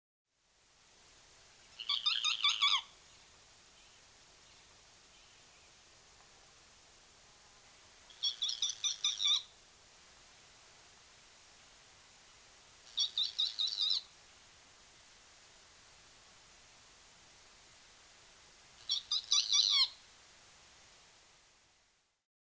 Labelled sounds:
Boat-billed Flycatcher (Megarynchus pitangua)
- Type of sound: call
- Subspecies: pitangua
- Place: Yacutinga Lodge, Andresito, Misiones, Argentina
- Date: 2003-03-18